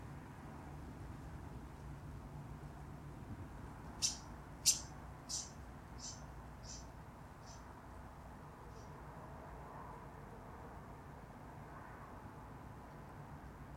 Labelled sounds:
Common Starling (Sturnus vulgaris)
- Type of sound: nocturnal flight call
- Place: Jarrow, County Durham, Great Britain, United Kingdom
- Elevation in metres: 30
- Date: 2023-11-29 04:50